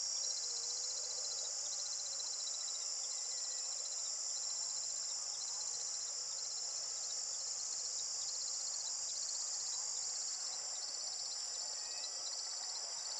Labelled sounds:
American Woodcock (Scolopax minor)
- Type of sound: song